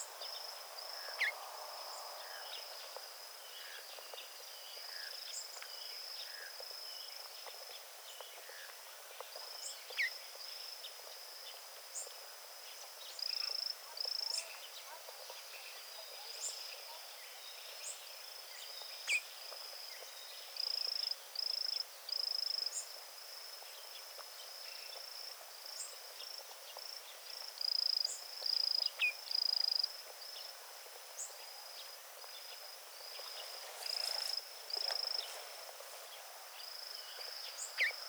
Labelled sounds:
Large-billed Seed Finch (Sporophila crassirostris)
- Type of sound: call
- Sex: female
- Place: La Union Road, 6.5 km NW of Alto Tambo, Esmeraldas, Ecuador
- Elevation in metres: 650
- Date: 2023-01-16 08:30